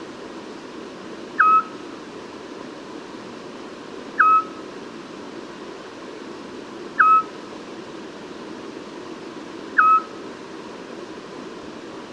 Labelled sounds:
Eurasian Scops Owl (Otus scops)
- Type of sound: song